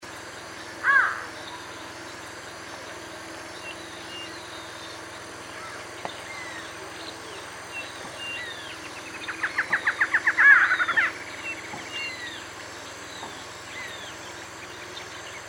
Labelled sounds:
Barred Antshrike (Thamnophilus doliatus)
- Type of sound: call, song
- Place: Rio Javarí, AM. Reserva Natural Palmarí, Brazil
- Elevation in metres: 80
- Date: 2003-09-22 17:00
- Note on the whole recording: in line of small trees beyond marsh in front of lodge